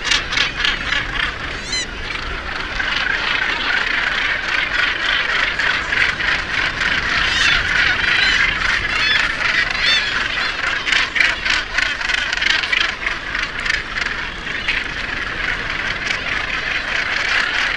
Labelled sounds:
Northern Gannet (Morus bassanus)